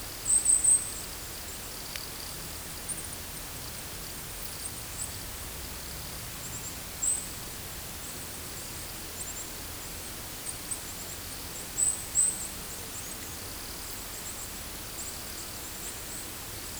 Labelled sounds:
Wood Cricket (Nemobius sylvestris)
- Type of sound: calling song